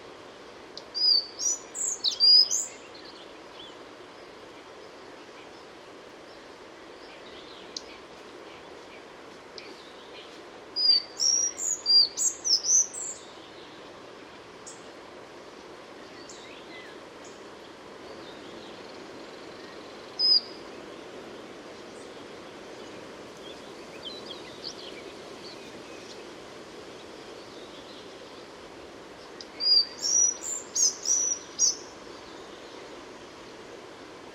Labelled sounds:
Collared Flycatcher (Ficedula albicollis)
- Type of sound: song